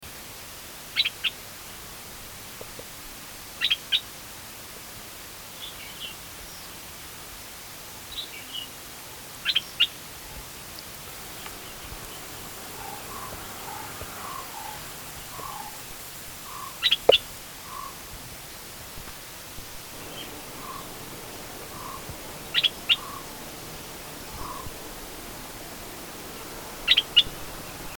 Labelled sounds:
Yellow-throated Bulbul (Pycnonotus xantholaemus)
- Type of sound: call
- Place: Bodi Ghat, India
- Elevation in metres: 650
- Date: 2010-01-16